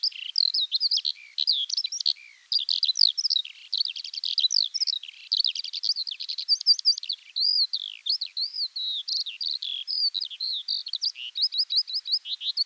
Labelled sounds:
Eurasian Skylark (Alauda arvensis)
- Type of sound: song